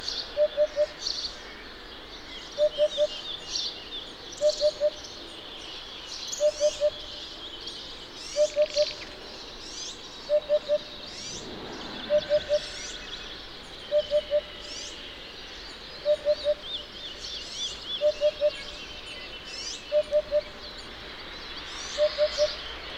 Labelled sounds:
Eurasian Hoopoe (Upupa epops)
- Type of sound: song
- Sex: male
- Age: adult
- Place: Arrondissement de Parthenay (near Vasles), Deux-Sèvres, Nouvelle-Aquitaine, France
- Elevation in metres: 160
- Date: 2023-06-15 07:00